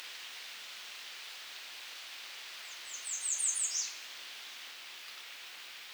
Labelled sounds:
American Redstart (Setophaga ruticilla)
- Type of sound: song
- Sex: male
- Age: adult
- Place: GWNF, Road 374, Shenandoah County, Virginia, United States
- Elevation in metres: 650
- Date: 2023-04-26 14:01